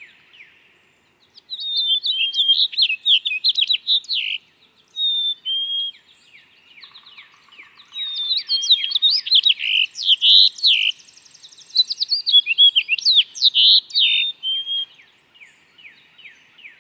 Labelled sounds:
House Finch (Haemorhous mexicanus)
- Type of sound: song